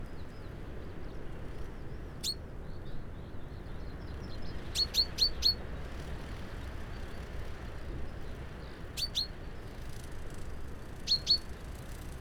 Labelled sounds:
Common Chaffinch (Fringilla coelebs)
- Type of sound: call
- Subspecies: coelebs
- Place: Ryedale District (near Helperthorpe), North Yorkshire, England, United Kingdom
- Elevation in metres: 90
- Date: 2018-03-23 07:19